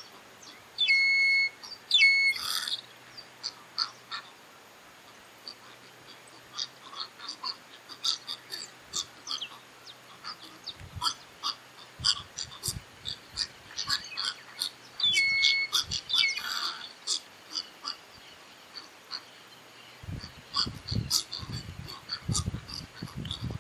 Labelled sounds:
Whistling Heron (Syrigma sibilatrix)